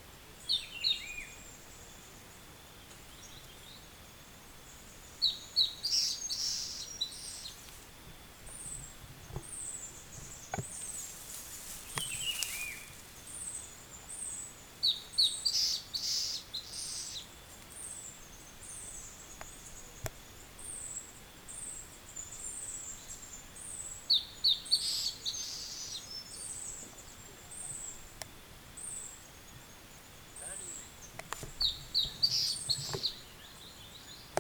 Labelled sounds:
Streak-headed Antbird (Drymophila striaticeps)
- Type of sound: song